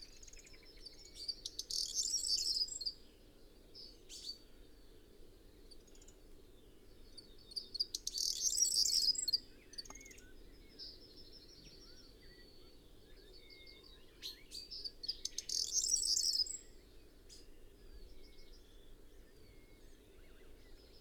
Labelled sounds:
Corn Bunting (Emberiza calandra)
- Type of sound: song